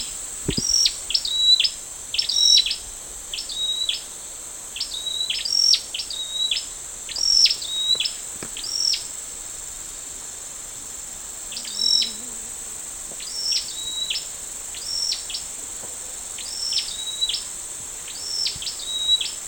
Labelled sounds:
Ashy Tailorbird (Orthotomus ruficeps)